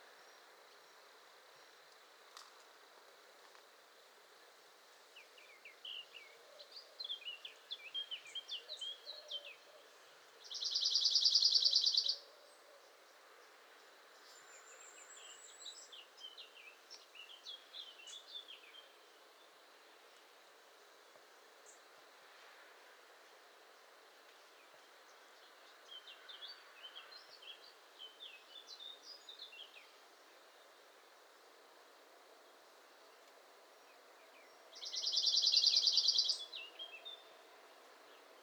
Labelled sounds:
Cirl Bunting (Emberiza cirlus)
- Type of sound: song